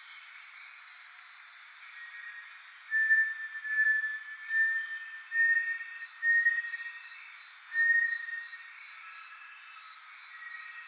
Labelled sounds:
Bartlett's Tinamou (Crypturellus bartletti)
- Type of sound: song